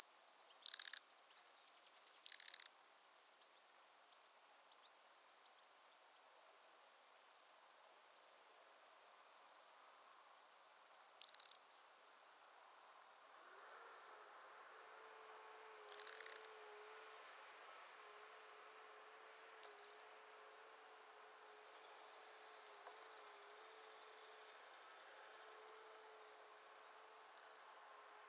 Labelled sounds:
Mistle Thrush (Turdus viscivorus)
- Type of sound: flight call
- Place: Grande-Rivière Château, Jura, Bourgogne-Franche-Comté, France
- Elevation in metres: 1100
- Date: 2021-04-10 07:00